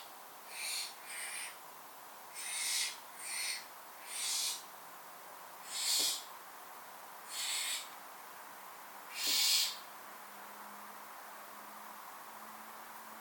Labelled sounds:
Western Barn Owl (Tyto alba)